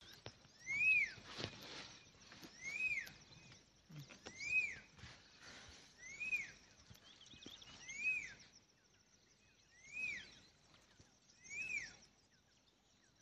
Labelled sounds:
Friedmann's Lark (Mirafra pulpa)
- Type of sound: song
- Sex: male
- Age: adult
- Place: Babu's camp, Mkomazi National park, Tanzania
- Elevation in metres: 800
- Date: 2022-12-26 7:42
- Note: display song